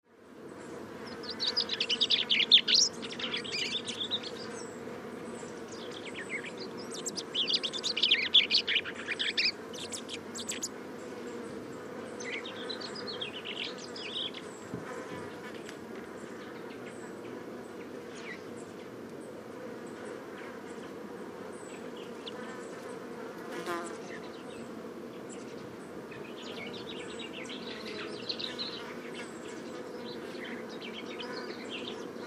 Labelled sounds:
Common Chaffinch (Fringilla coelebs)
- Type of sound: subsong
- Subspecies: maderensis
- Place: Poiso, Madeira, Portugal
- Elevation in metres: 1300
- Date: 2011-09-03 10:16
- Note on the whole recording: Subsong of a male bird